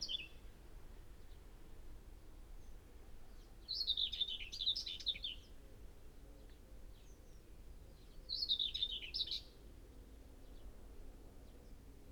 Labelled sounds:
Common Whitethroat (Curruca communis)
- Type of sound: song